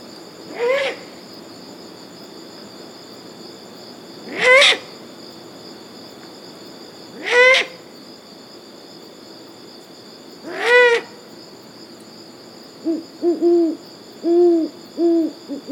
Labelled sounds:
Great Horned Owl (Bubo virginianus)
- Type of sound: call
- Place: East Loma Alta Drive, Altadena, Los Angeles County, California, United States
- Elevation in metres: 460
- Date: 2020-10-14 20:28
- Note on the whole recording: Squawks and hoots recorded from a single owl at a range of about 10 meters while the bird was perched on a utility pole in a residential neighborhood. Equipment: Sony PCM-M10 and a Sennheiser ME67. Edits: trimmed at the beginning and end. Some of the sounds saturated so I didn't normalize it